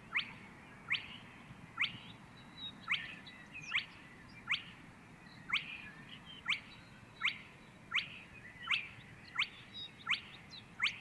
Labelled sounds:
Spotted Crake (Porzana porzana)
- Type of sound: song